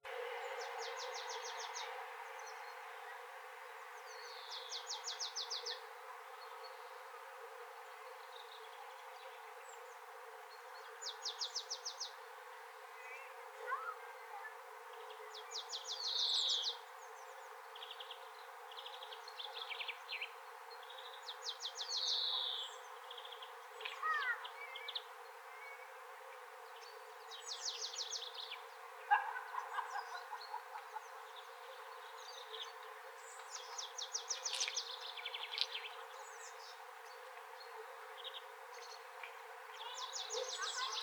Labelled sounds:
Marsh Tit (Poecile palustris)
- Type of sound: song
- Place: Bobingen / Schwettinger -in Bayern, Germany
- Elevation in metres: 516
- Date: 2022-02-13